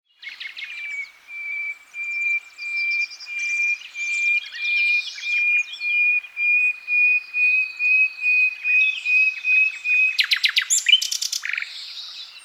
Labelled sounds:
Common Nightingale (Luscinia megarhynchos)
- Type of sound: song
- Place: Monfragüe (near Serradilla), Cáceres, Extremadura, Spain
- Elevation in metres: 240
- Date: 2017-05-02 09:00